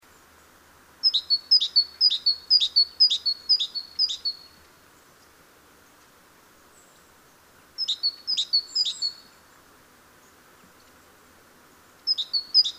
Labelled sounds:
Great Tit (Parus major)
- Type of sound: song
- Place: Torrent de la Diablera, PN Montserrat, Catalunya, Spain
- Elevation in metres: 620
- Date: 2012-03-03 8:47